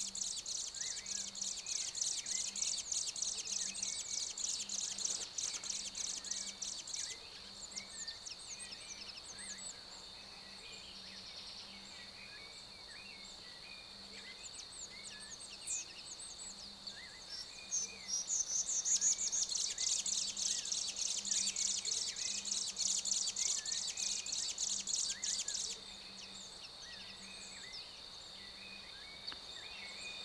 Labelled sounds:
Black-capped Tanager (Stilpnia heinei)
- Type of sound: song